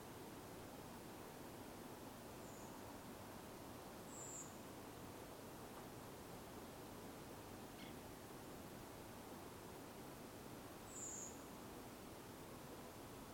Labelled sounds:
Redwing (Turdus iliacus)
- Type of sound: call, flight call, nocturnal flight call
- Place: Filey, North Yorkshire, England, United Kingdom
- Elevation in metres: 40
- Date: 2022-03-17 23:15